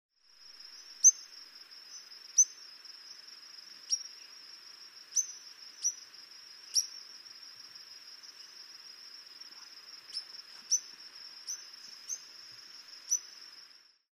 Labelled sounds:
Green-backed Hillstar (Urochroa leucura)
- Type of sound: call
- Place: Old Florencia road, Caquetá, Colombia
- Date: 2021-11-17 16:00